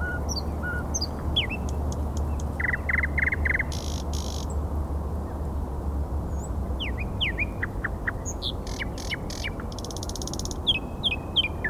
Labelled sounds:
Thrush Nightingale (Luscinia luscinia)
- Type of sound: song